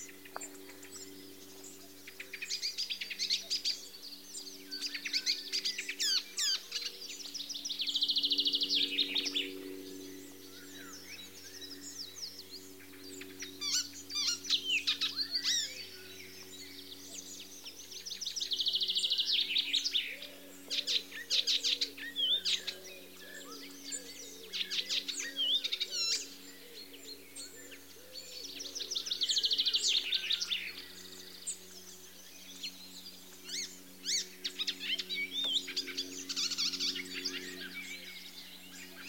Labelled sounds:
Icterine Warbler (Hippolais icterina)
- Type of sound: song